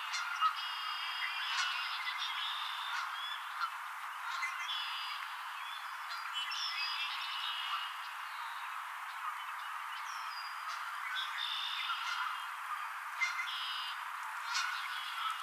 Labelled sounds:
Wood Duck (Aix sponsa)
- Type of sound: call